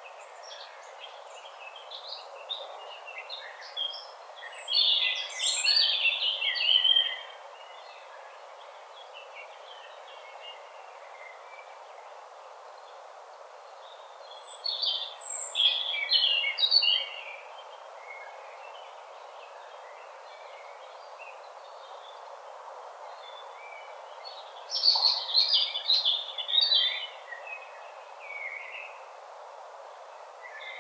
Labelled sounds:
European Robin (Erithacus rubecula)
- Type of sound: song